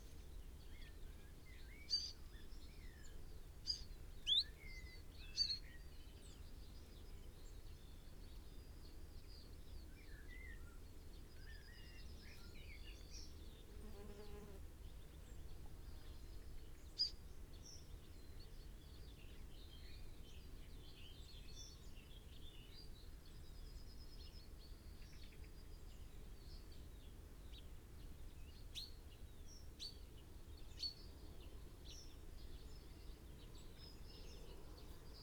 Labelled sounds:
Common Chiffchaff (Phylloscopus collybita)
- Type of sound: call
- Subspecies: collybita
- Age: adult
- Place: Ryedale District (near West Lutton), North Yorkshire, England, United Kingdom
- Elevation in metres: 100
- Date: 2021-07-17 07:07
- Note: Chiffchaff call ... dpa 4060s in parabolic to MixPre3 ... not edited ... background noise